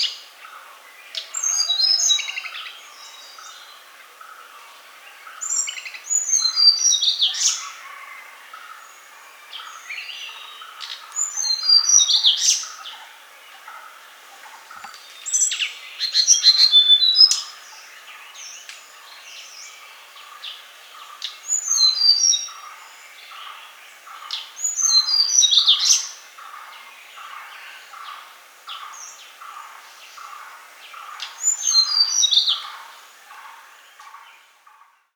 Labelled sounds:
Blue-throated Blue Flycatcher (Cyornis rubeculoides)
- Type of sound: song